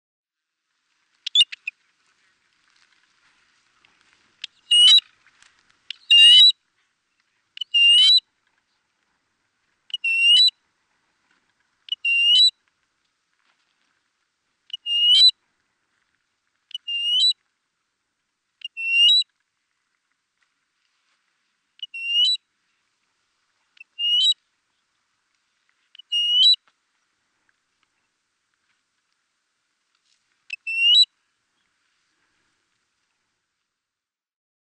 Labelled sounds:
American Golden Plover (Pluvialis dominica)
- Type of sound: call
- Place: Coffee Dome, Kougarok Road, Nome Census Area, Alaska, United States
- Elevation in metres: 170
- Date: 2016-05-31 13:00
- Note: Alarm call of a bird on the ground at close range